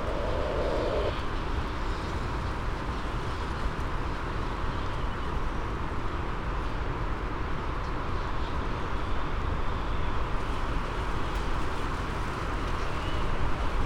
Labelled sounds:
Bonin Petrel (Pterodroma hypoleuca)